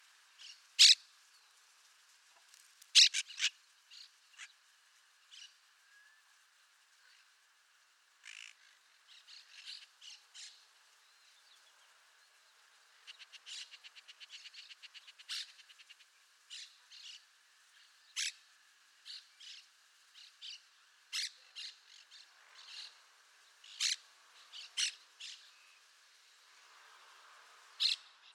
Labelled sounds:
Monk Parakeet (Myiopsitta monachus)
- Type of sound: call
- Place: Iztapalapa (near Ciudad de México), Ciudad de México, Mexico
- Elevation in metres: 2200
- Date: 2021-10-25 09:30